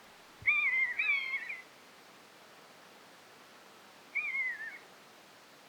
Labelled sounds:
Common Buzzard (Buteo buteo)
- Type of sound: flight call
- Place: Gmina Łabowa (near Uhryń), nowosądecki, Lesser Poland Voivodeship, Poland
- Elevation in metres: 750
- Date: 2022-04-04 07:00